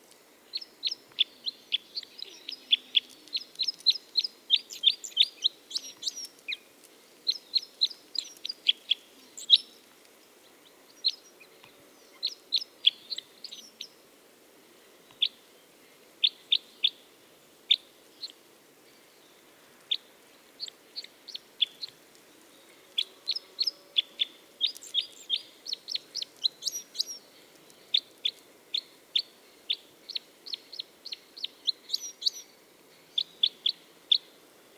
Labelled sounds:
Red Crossbill (Loxia curvirostra)
- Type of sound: song